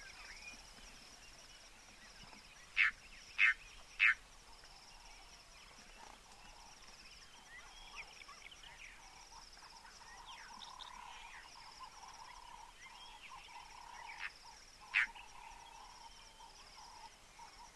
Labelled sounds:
Chinspot Batis (Batis molitor)
- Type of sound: call